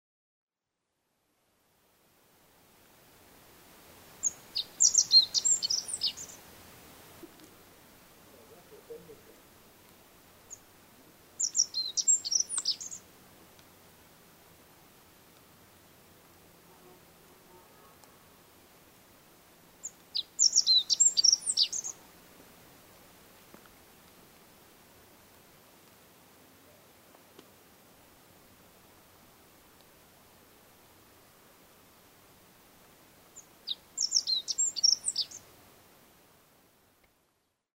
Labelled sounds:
Godlewski's Bunting (Emberiza godlewskii)
- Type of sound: song
- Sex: male
- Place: Hai Xi, Qing Hai Sheng, China
- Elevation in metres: 3400
- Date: 2010-06-20